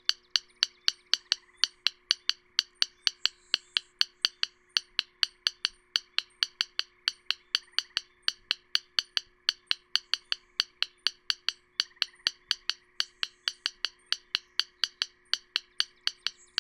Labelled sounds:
Yellow Rail (Coturnicops noveboracensis)
- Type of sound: song